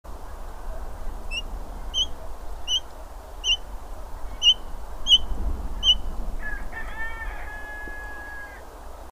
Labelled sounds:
Black-winged Kite (Elanus caeruleus)
- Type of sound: call, flight call
- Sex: female, male
- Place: espartinas, sevilla, andalucía, Spain
- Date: 2017-01-07